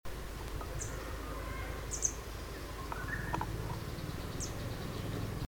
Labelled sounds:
Grey Wagtail (Motacilla cinerea)
- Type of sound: flight call
- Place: pm India devaliya lion national park
- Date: 2012-04-01 1:00